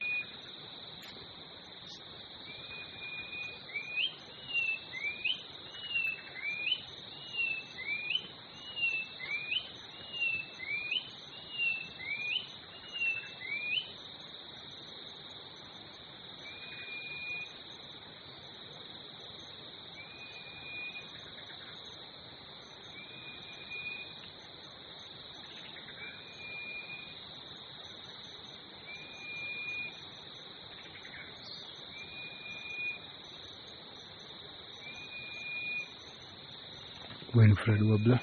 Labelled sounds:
Winifred's Warbler (Scepomycter winifredae)
- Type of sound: song
- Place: Uluguru Mts, nr Bunduki, Morogoro Region, Tanzania
- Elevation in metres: 1400
- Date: 2024-01-30 17:31